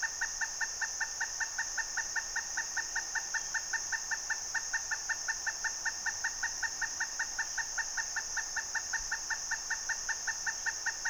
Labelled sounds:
Pileated Woodpecker (Dryocopus pileatus)
- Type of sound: call